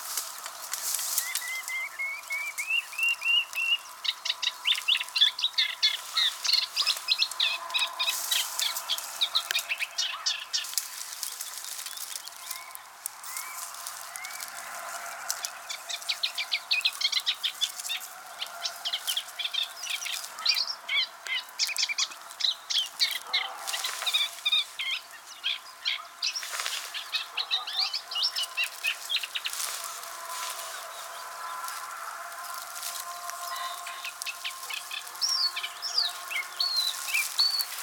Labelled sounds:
Moustached Warbler (Acrocephalus melanopogon)
- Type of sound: song
- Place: Spytkowice, pow.wadowicki, woj.małopolskie, Poland
- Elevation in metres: 220
- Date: 2016-04-03 08:00
- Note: Recording of 3rd for poland Moustached Warbler